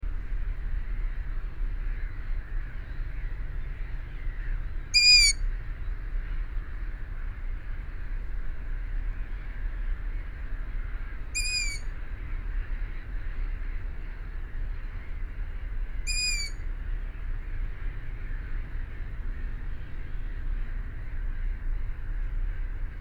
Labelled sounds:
Long-eared Owl (Asio otus)
- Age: juvenile
- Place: Cliffe Pools RSPB Reserve, Medway, England, United Kingdom
- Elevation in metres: 0
- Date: 2016-06-20 22:00
- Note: Amplified by 21 dB in WaveLab LE. Sennheiser K6/ME62 in Telinga parabola to Tascam HD-P2. Longer but more distant recording of same individual is: XC361245